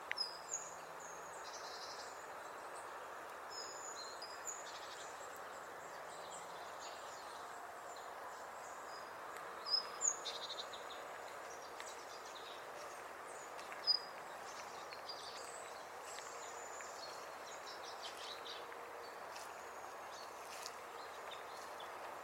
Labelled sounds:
Great Tit (Parus major)
- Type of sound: call
- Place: Estuário do Âncora, Caminha, Viana do Castelo, Portugal
- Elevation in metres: 0
- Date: 2021-08-24 07:44